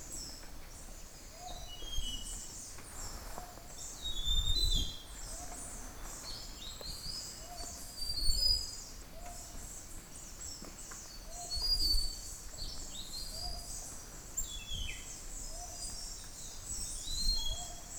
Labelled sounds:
Mountain Tailorbird (Phyllergates cucullatus)
- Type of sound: song